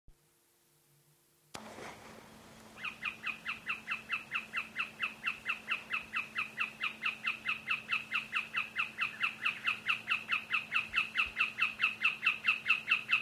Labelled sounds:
Magdalena Tapaculo (Scytalopus rodriguezi)
- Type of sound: song
- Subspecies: yariguiorum
- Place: RNA Reinita Cielo Azul, San Vicente de Chucuri, Santander, Colombia
- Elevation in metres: 1900
- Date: 2007-05-04
- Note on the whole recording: Certainty: 95%. identified by Niels Krabbe as being closest to rodriguezi. If this is indeed rodriguezi then this species is much more widespread than its english name suggests